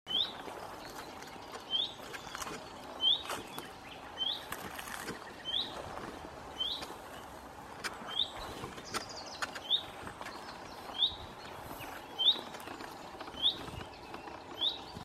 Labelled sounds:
Willow Warbler (Phylloscopus trochilus)
- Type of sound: call
- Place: Paul do Boquilobo, Golegã, Santarém District, Portugal
- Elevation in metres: 1
- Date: 2015-04-29 20:00